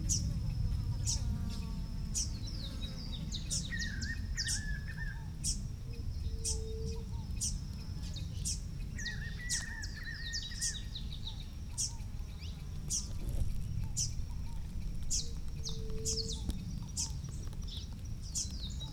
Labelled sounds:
Yellow-bellied Seedeater (Sporophila nigricollis)
- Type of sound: song